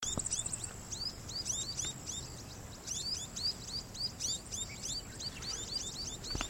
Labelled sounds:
Winding Cisticola (Cisticola marginatus)
- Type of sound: call
- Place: Nairobi, Nairobi, Kenya
- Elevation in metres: 1600
- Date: 2015-05-31 14:00